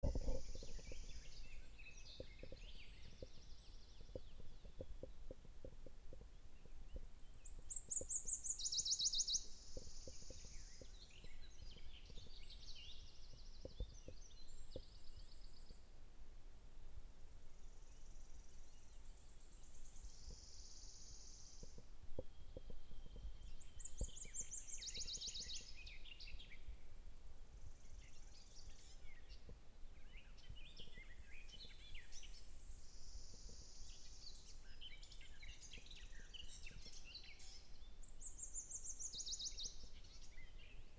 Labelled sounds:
Wood Warbler (Phylloscopus sibilatrix)
- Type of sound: aberrant, song
- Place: Deje, Forshaga Municipality, Värmlands län, Sweden
- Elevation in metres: 80
- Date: 2022-05-21 08:00